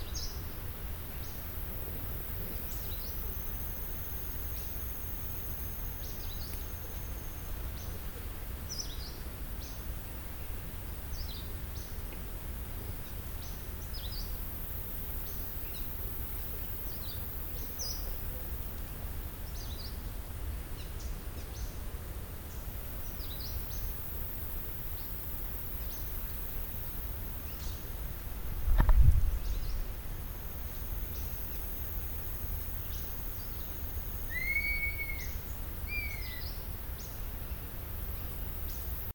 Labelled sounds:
Rufous Mourner (Rhytipterna holerythra)
- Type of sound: song